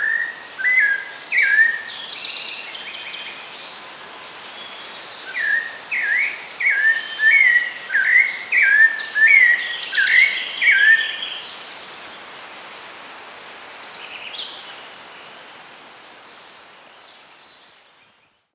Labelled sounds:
Spectacled Thrush (Turdus nudigenis)
- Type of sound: song